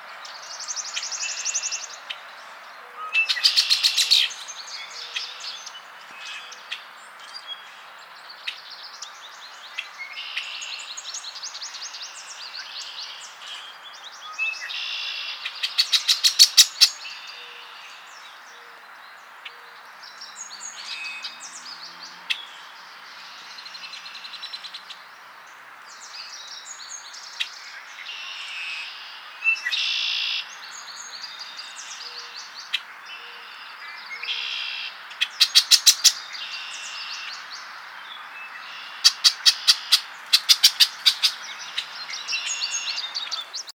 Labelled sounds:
Red-winged Blackbird (Agelaius phoeniceus)